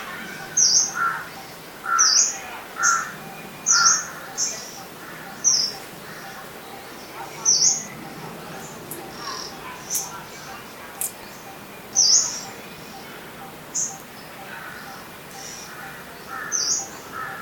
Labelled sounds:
Yellow-browed Warbler (Phylloscopus inornatus)
- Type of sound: call
- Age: adult
- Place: Yan Nawa (near Bangkok), Sathon, Krung Thep Maha Nakhon, Thailand
- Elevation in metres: 0
- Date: 2023-11-05 10:30